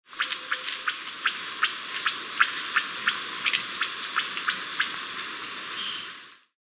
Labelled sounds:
Black Curassow (Crax alector)
- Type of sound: call
- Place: Brownsberg, Brokopondo, Suriname
- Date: 2014-03-18 09:30